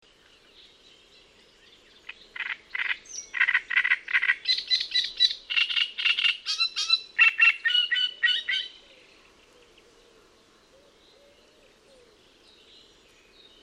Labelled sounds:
Great Reed Warbler (Acrocephalus arundinaceus)
- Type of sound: song
- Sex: male
- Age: adult
- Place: Kleiner Dolgensee, Herzfelde, Uckermark, Brandenburg, Germany
- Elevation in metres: 60
- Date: 2021-06-22 14:00